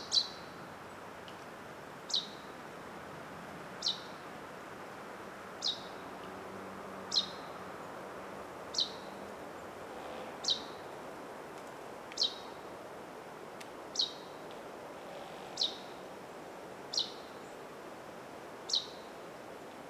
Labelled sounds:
Common Chaffinch (Fringilla coelebs)